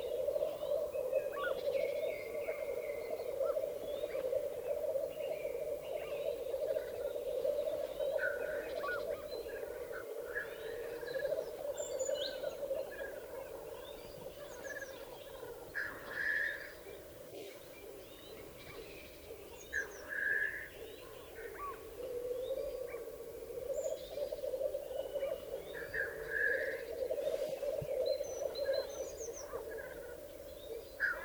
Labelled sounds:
Black Grouse (Lyrurus tetrix)
- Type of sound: lekking/play